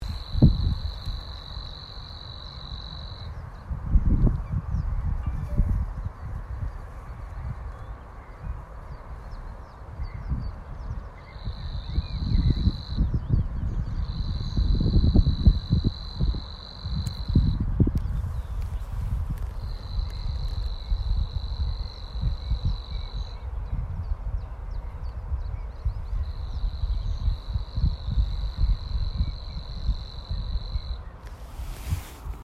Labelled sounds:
Savi's Warbler (Locustella luscinioides)
- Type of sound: song
- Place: Torslandaviken, Gothenburg, Göteborg, Västra Götalands län, Sweden
- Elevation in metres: 10
- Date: 2019-04-28 16:30
- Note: The recording is unmodified. The recording was done by an iPhone X with the built in microphone. The bird sang in a reed grove. The bird was not seen so it must have sat low in the reed. It recording was made during daytime with little wind and very light clouds